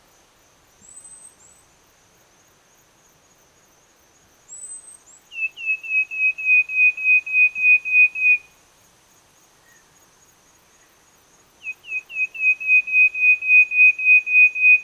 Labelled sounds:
Spotted Quail-thrush (Cinclosoma punctatum)